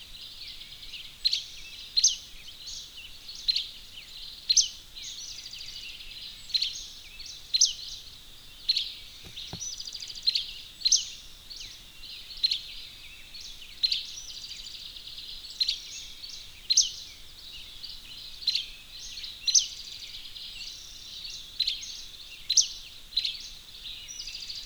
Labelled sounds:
Buff-breasted Flycatcher (Empidonax fulvifrons)
- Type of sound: dawn song